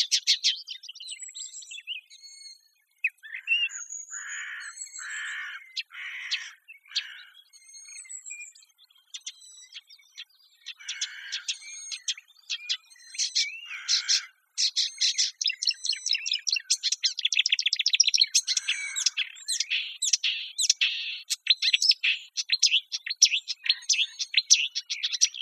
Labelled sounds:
Marsh Warbler (Acrocephalus palustris)
- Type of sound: song